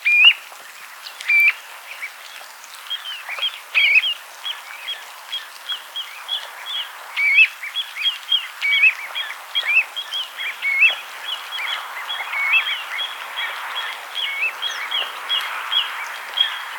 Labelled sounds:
Common Ringed Plover (Charadrius hiaticula)
- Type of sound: call, call from the ground
- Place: Hyères, Var, Provence-Alpes-Côte d'Azur, France
- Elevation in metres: 0
- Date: 2017-04-26 18:30